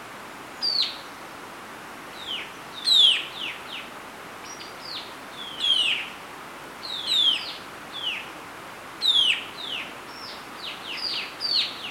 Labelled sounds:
White-capped Tanager (Sericossypha albocristata)
- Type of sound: call